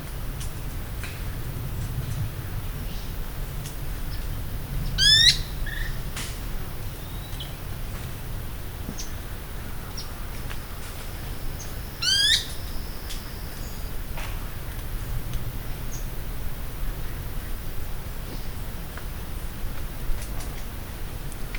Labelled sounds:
Brownish Twistwing (Cnipodectes subbrunneus)
- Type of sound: song